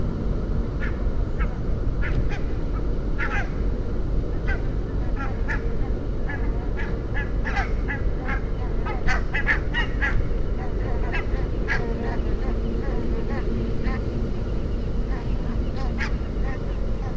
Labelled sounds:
Barnacle Goose (Branta leucopsis)
- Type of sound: nocturnal flight call
- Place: Bremerhaven, Bremen, Germany
- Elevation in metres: 10
- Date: 2023-10-26 05:00